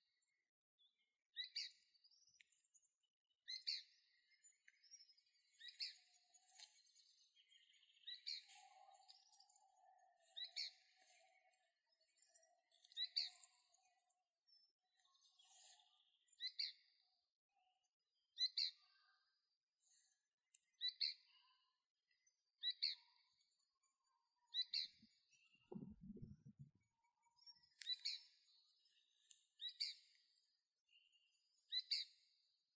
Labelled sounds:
Pale-breasted Spinetail (Synallaxis albescens)
- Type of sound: song